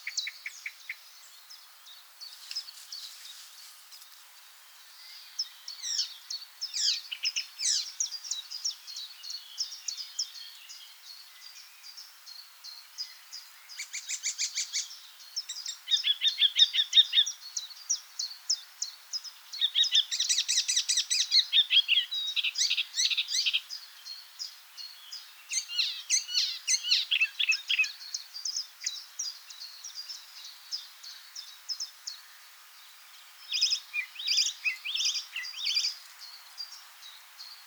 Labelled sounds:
Icterine Warbler (Hippolais icterina)